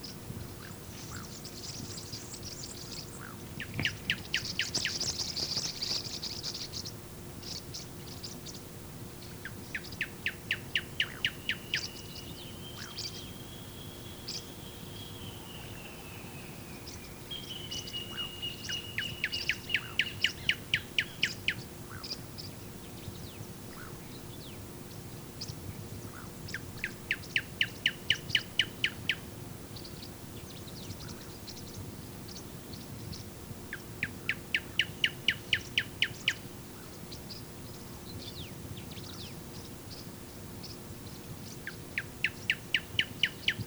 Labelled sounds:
Elegant Crescentchest (Melanopareia elegans)
- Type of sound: call